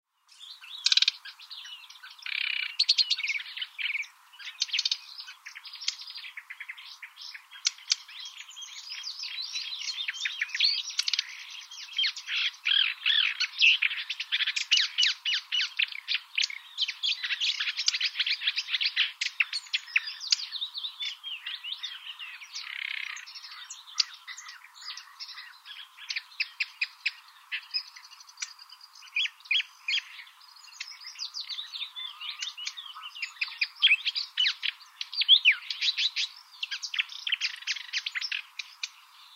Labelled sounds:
Marsh Warbler (Acrocephalus palustris)
- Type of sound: alarm call, call, song
- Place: Buytenpark west, Zoetermeer, ZH, Netherlands
- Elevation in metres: 2
- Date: 2013-06-25 05:50